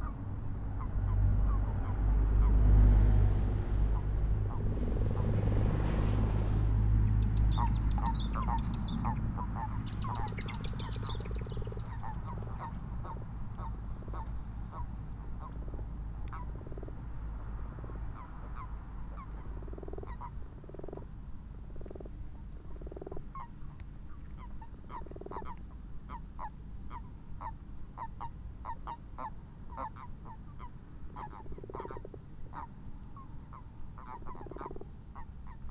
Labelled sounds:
Common Toad (Bufo bufo)
- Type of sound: advertisement call